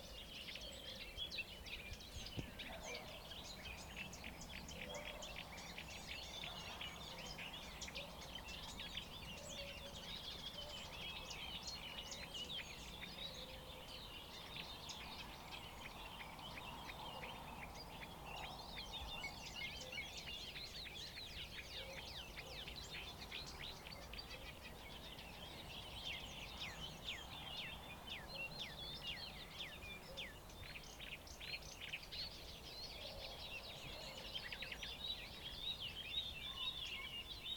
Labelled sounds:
Marsh Warbler (Acrocephalus palustris)
- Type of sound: song